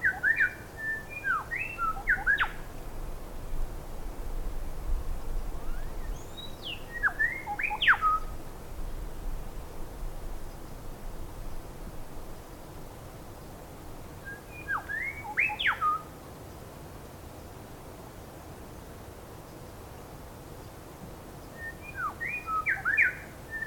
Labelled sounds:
Whiskered Wren (Pheugopedius mystacalis)